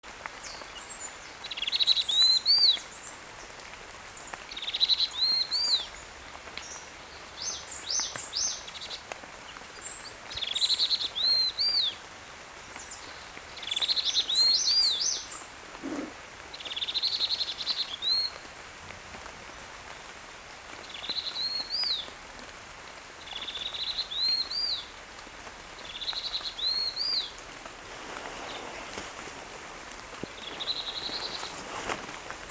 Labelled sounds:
Vinous-throated Parrotbill (Sinosuthora webbiana)
- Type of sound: song
- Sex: male
- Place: Khasan, Khasanskiy rayon, Primorskiy kray, Russian Federation
- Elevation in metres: 30
- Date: 2015-05-13 16:30